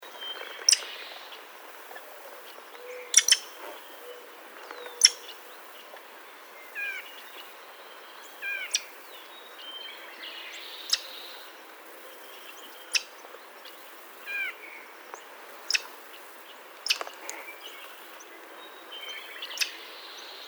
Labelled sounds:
Lewis's Woodpecker (Melanerpes lewis)
- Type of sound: call
- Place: Deer Creek Hills Preserve, Sacramento County, California, United States
- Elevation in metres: 110
- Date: 2023-03-17 09:57
- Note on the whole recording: pseep calls